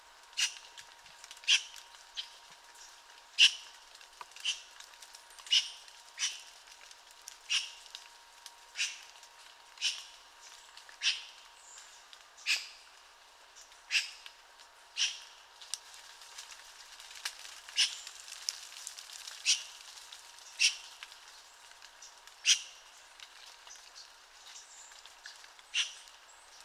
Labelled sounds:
Band-backed Wren (Campylorhynchus zonatus)
- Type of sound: call
- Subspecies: zonatus
- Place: Xalapa-Enríquez, Xalapa, Veracruz, Mexico
- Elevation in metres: 1400
- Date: 2021-01-17 08:00